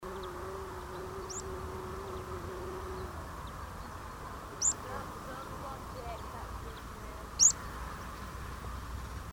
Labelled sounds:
European Rock Pipit (Anthus petrosus)
- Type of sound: flight call, flight calls of a migrant
- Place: Harden Quarries, Penistone, South Yorkshire, England, United Kingdom
- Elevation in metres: 400
- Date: 2018-10-11 08:00